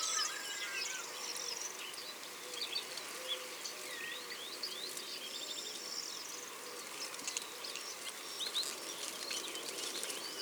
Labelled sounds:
Bluethroat (Luscinia svecica)